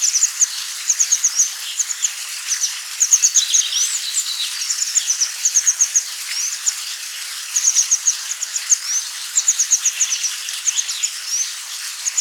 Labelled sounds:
Grey Wagtail (Motacilla cinerea)